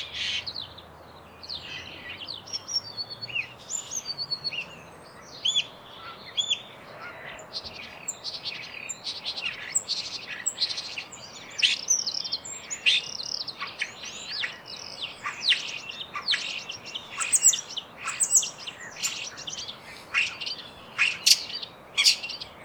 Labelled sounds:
Common Starling (Sturnus vulgaris)
- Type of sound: song